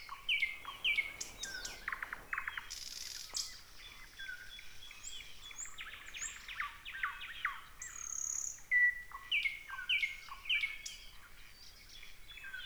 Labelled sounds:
Thrush Nightingale (Luscinia luscinia)
- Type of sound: song